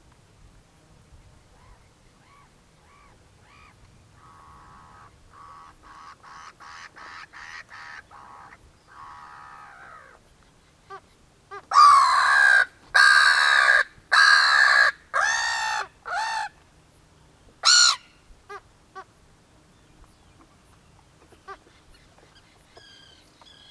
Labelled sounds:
Black-headed Gull (Chroicocephalus ridibundus)
- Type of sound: call